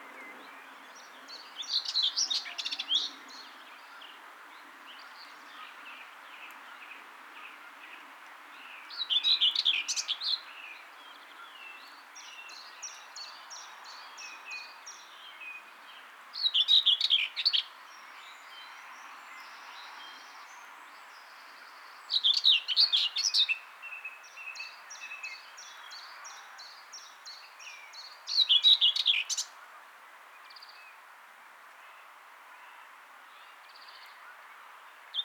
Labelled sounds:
Common Whitethroat (Curruca communis)
- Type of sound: song